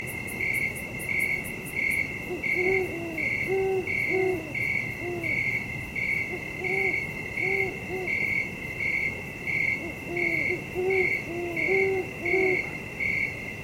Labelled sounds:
Great Horned Owl (Bubo virginianus)
- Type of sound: call
- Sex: female, male
- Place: East Loma Alta Drive, Altadena, Los Angeles County, California, United States
- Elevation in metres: 460
- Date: 2016-07-15 01:39
- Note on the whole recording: Pair duetting from treetops in the neighborhood. The pitches sound sufficiently different to call these male and female. Recorded with a Sony PCM-M10 recorder and a Sennheiser MKE-400 microphone. Edits to the file: cropped